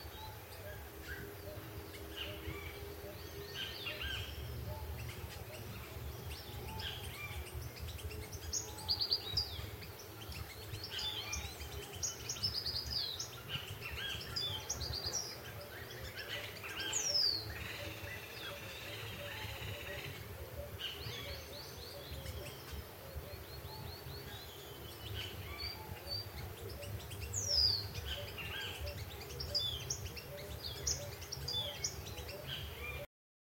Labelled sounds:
Scrub Euphonia (Euphonia affinis)
- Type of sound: song